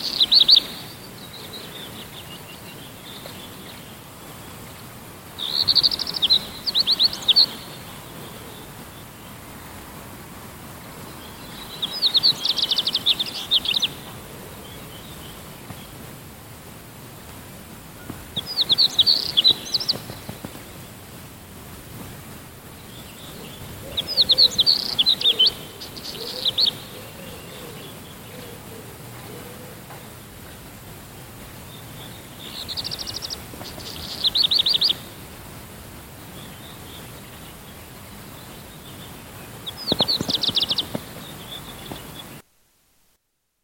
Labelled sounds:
Common Redstart (Phoenicurus phoenicurus)
- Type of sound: song